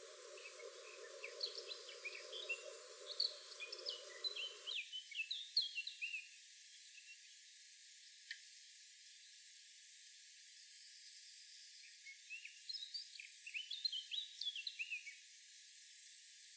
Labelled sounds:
Eurasian Blackcap (Sylvia atricapilla)
- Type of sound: song